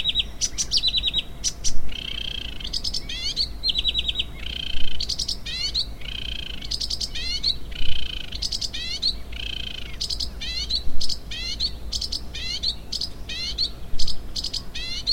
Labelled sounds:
Sedge Warbler (Acrocephalus schoenobaenus)
- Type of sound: song